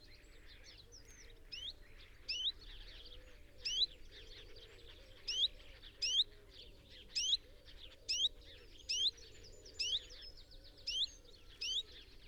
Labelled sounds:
Common Chiffchaff (Phylloscopus collybita)